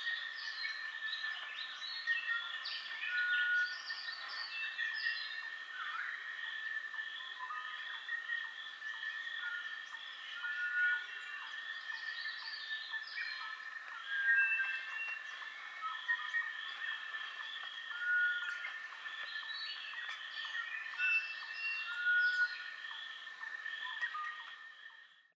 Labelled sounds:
Brown Illadopsis (Illadopsis fulvescens)
- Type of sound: song